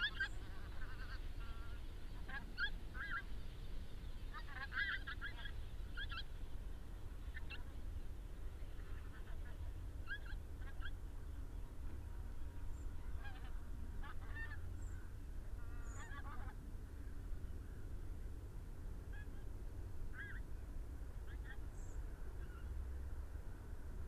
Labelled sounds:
Pink-footed Goose (Anser brachyrhynchus)